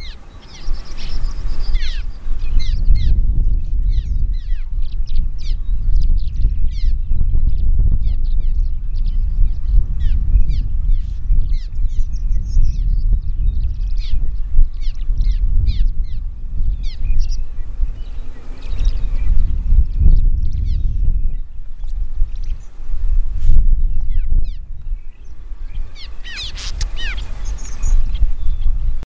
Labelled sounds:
American Cliff Swallow (Petrochelidon pyrrhonota)
- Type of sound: call